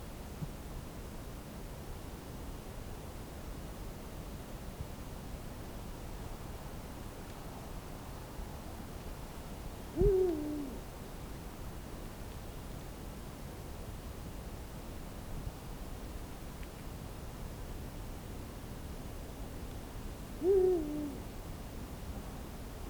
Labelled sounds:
Eurasian Eagle-Owl (Bubo bubo)
- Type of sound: song